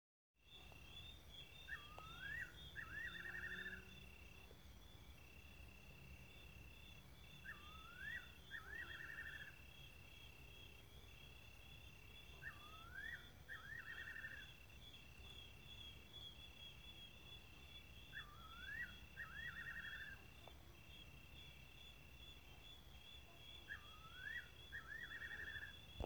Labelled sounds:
Fiery-necked Nightjar (Caprimulgus pectoralis)
- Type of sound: call
- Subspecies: fervidus
- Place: Cullinan, Pretoria, Gauteng, South Africa
- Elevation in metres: 1200
- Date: 2017-02-18 21:00